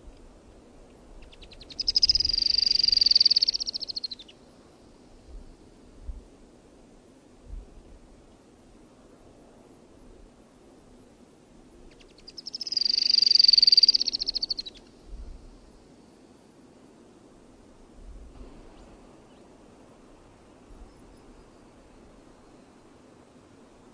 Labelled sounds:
Rusty-vented Canastero (Asthenes dorbignyi)